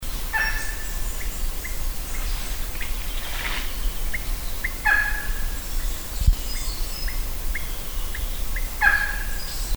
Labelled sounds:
Papuan Eagle (Harpyopsis novaeguineae)
- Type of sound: call
- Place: Garden House, Arfak Mountains, Papua, Indonesia
- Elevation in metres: 1800
- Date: 2008-08-20